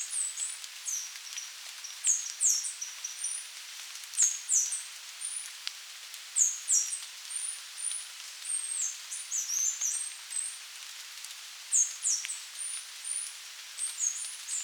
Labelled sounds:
Olive Finch (Arremon castaneiceps)
- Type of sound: song